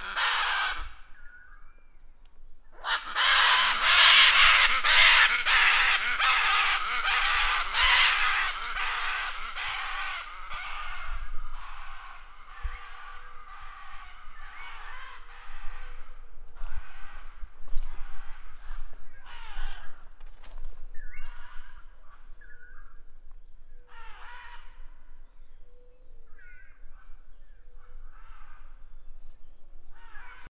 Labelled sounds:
Scarlet Macaw (Ara macao)
- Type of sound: call